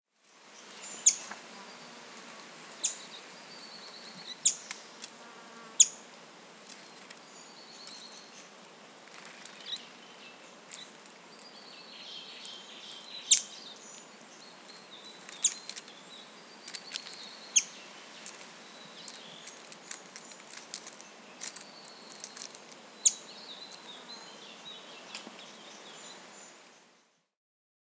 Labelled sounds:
Strong-billed Honeyeater (Melithreptus validirostris)
- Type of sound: call
- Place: Ida Bay, Huon Valley Council, Tasmania, Australia
- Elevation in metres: 40
- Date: 2020-11-17 08:00